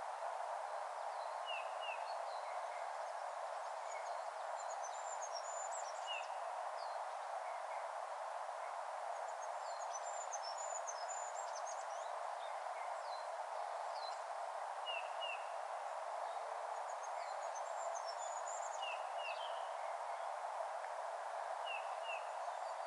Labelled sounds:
Eurasian Bullfinch (Pyrrhula pyrrhula)